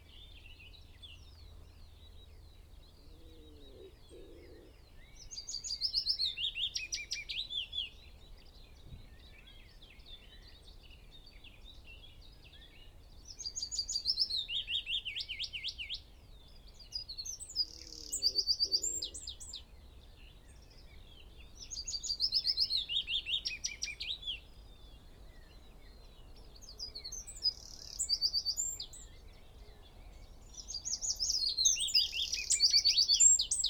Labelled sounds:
Willow Warbler (Phylloscopus trochilus)
- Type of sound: song